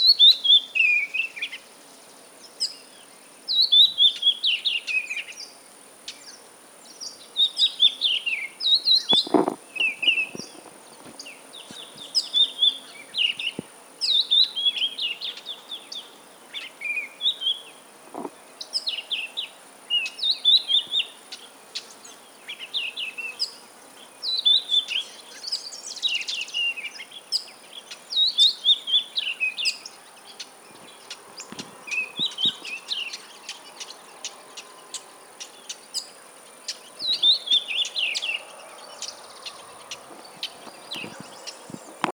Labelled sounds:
White-browed Scrub Robin (Cercotrichas leucophrys)
- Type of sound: song